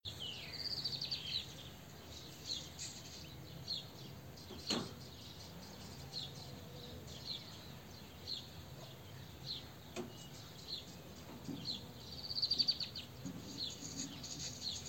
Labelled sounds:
Black Redstart (Phoenicurus ochruros)
- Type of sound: song
- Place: Cuenca Alta del Manzanares (near Soto del Real), Madrid, Comunidad de Madrid, Spain
- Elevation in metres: 950
- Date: 2020-05-19 11:04